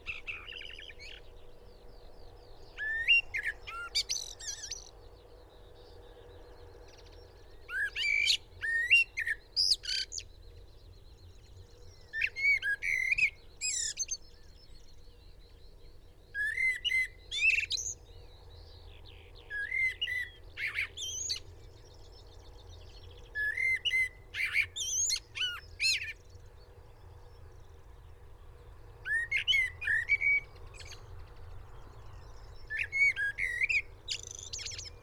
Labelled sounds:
Common Blackbird (Turdus merula)
- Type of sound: song